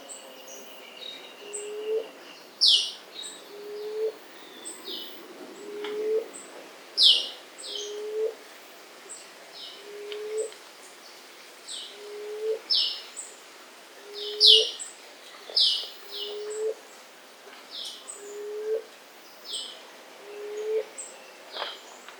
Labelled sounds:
Common Emerald Dove (Chalcophaps indica)
- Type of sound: call